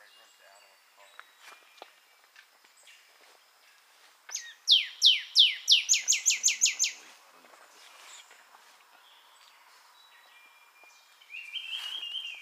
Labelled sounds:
Green-backed Sparrow (Arremonops chloronotus)